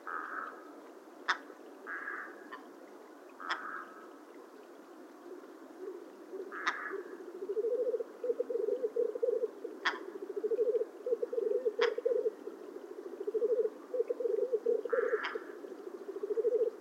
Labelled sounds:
Black Grouse (Lyrurus tetrix)